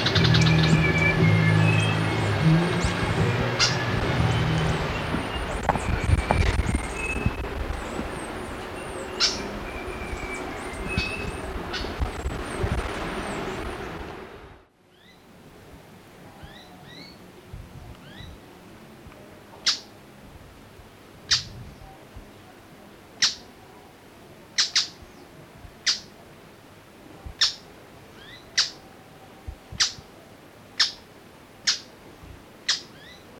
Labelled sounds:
Buff-browed Foliage-gleaner (Syndactyla rufosuperciliata)